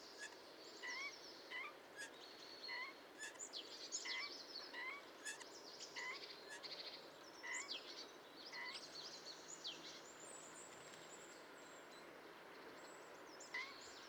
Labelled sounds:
Eurasian Bullfinch (Pyrrhula pyrrhula)